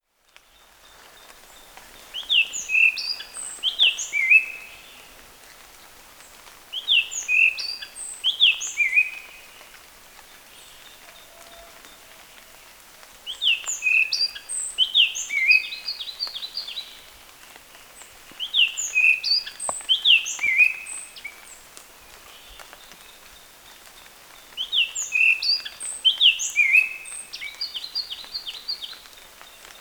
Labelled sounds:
Orange Ground Thrush (Geokichla gurneyi)
- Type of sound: song
- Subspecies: gurneyi
- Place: Creighton, East Griqualand, KwaZulu-Natal, South Africa
- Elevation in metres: 1400
- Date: 2017-11-27 08:00